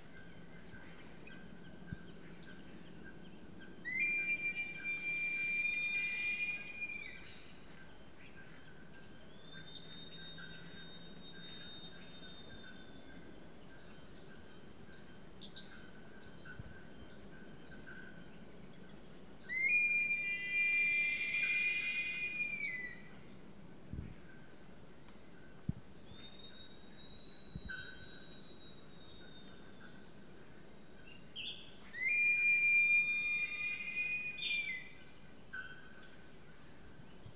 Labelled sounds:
Great Black Hawk (Buteogallus urubitinga)
- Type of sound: call